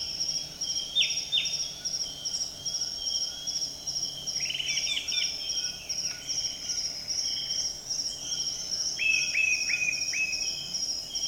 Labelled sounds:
Lawrence's Thrush (Turdus lawrencii)